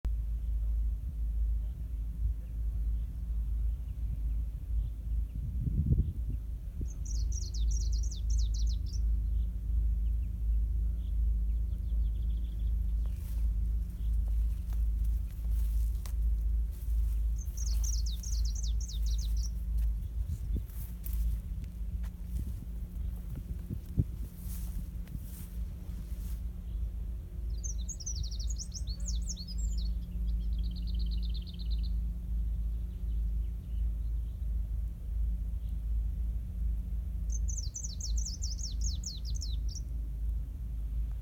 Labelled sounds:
Greenish Warbler (Phylloscopus trochiloides)
- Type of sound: song
- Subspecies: viridanus
- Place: Grenen, Skagen, Frederikshavn Municipality, North Denmark Region, Denmark
- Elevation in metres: 2
- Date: 2018-05-31 11:30
- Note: Note the very wren-like phrase in the end